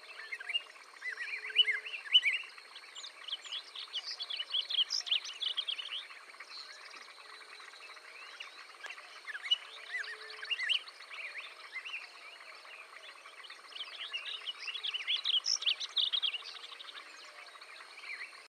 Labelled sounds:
Blue Grosbeak (Passerina caerulea)
- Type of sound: song